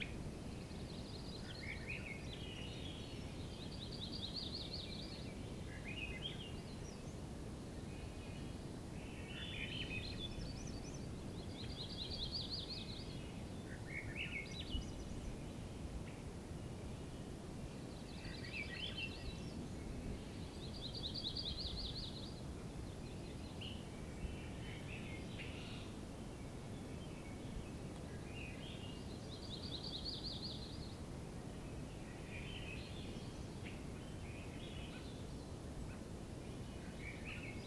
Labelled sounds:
Audubon's Warbler (Setophaga auduboni)
- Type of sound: song
- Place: Bowman Lake GNP, Flathead County, Montana, United States
- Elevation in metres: 1200
- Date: 2016-06-16 21:40